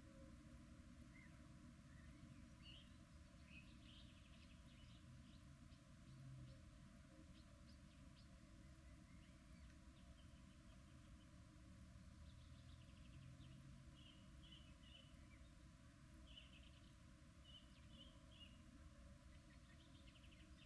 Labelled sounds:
Song Thrush (Turdus philomelos)
- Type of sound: song